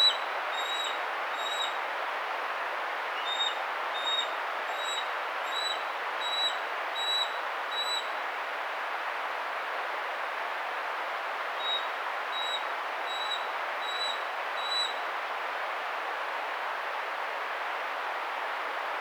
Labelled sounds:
Harris's Hawk (Parabuteo unicinctus)